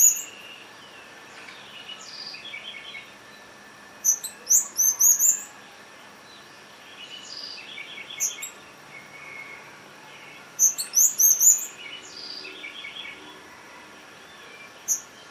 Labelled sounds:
Crowned Slaty Flycatcher (Griseotyrannus aurantioatrocristatus)
- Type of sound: song